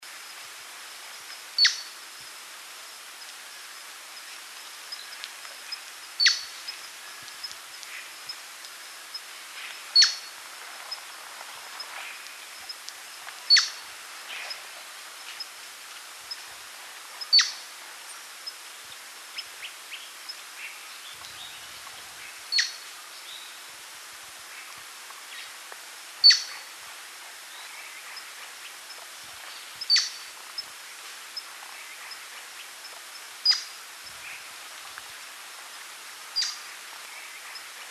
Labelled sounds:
Black-bellied Antwren (Formicivora melanogaster)
- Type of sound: call
- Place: Parque Nacional Cavernas do Peruaçu, Januária, Minas Gerais, Brazil
- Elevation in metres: 750
- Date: 2003-08-06 8:55
- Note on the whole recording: DCB 454-2e